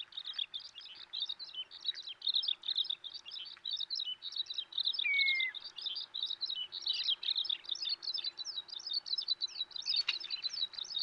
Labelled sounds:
Oriental Skylark (Alauda gulgula)
- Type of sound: song